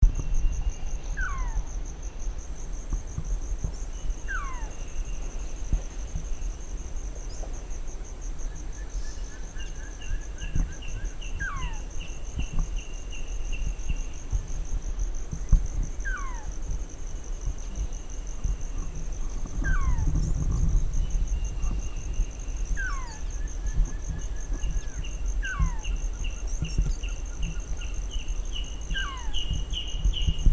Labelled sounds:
Little Cuckoo (Coccycua minuta)
- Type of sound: call
- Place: Ramal Seringal Cachoeira, Xapuri, Acre, Brazil
- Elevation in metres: 260
- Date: 2013-06-28 07:30